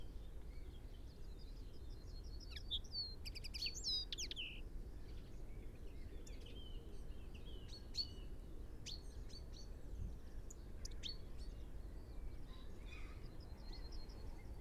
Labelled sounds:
Common Linnet (Linaria cannabina)
- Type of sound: call, song
- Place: Ryedale District (near West Lutton), North Yorkshire, England, United Kingdom
- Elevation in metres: 90
- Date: 2017-03-31 08:14
- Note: Linnet call ... not filtered ... parabolic ... background noise